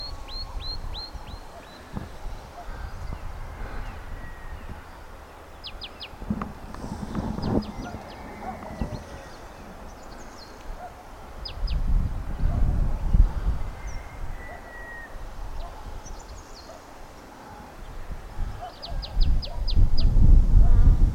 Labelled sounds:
Malachite Sunbird (Nectarinia famosa)
- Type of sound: call
- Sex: male
- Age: adult
- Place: Leeuberg Wes, Ferreira, Free State, South Africa
- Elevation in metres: 1500
- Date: 2020-07-25 17:00